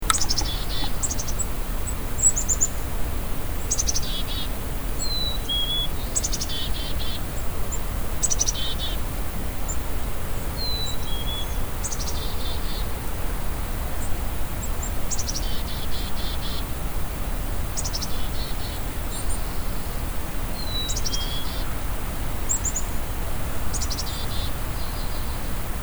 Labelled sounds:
Black-capped Chickadee (Poecile atricapillus)
- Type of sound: call
- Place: UBC campus, north shore, Vancouver, BC, Canada
- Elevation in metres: 50
- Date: 2009-07-29 6:00
- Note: also some songs in the background